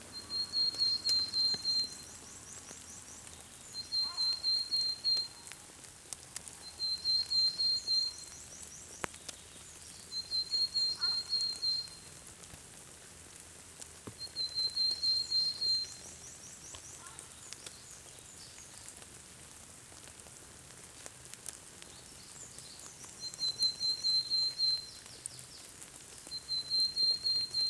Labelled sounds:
Willow Tit (Poecile montanus)